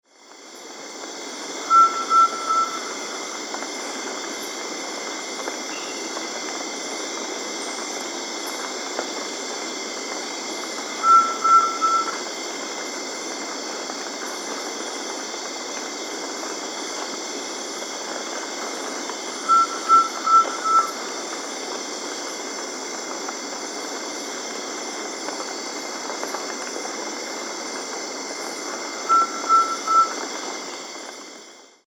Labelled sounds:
Central American Pygmy Owl (Glaucidium griseiceps)
- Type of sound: song
- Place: Esmeraldas: Playa de Oro, village and vicinity, Río Santiago, Ecuador
- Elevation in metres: 150
- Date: 1999-10-19